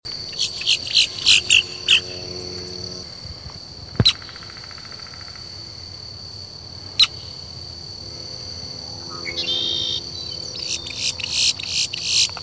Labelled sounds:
Boat-tailed Grackle (Quiscalus major)
- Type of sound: song
- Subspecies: major
- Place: Babcock-Webb Wildlife Management Area, Punta Gorda, Florida, United States
- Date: 2007-03-22
- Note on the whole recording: Score for first 6-noted song